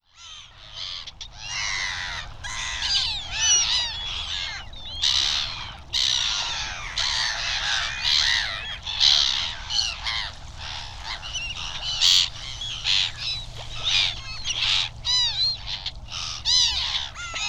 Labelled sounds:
Black-headed Gull (Chroicocephalus ridibundus)
- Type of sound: Different vocalizations
- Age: adult, juvenile
- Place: Praia de Xastelas, Arousa, Galicia, Spain
- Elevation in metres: 0
- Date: 2022-12-04 17:30
- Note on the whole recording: Different calls ( harsh long descending calls, gargling calls, shrill begging calls and variated short calls)